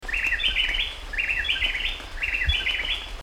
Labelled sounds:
Grey-breasted Wood Wren (Henicorhina leucophrys)
- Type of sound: song
- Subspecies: hilaris
- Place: Loma Alta, Guayas, Ecuador
- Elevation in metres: 250
- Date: 2006-10-10